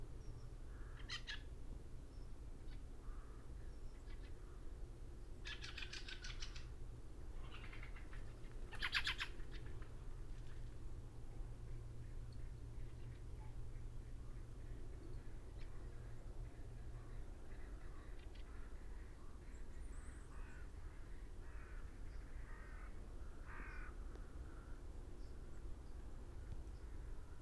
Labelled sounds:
Fieldfare (Turdus pilaris)
- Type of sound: call, flight call
- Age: adult
- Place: Ryedale District (near West Lutton), North Yorkshire, England, United Kingdom
- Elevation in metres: 100
- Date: 2020-11-20 07:37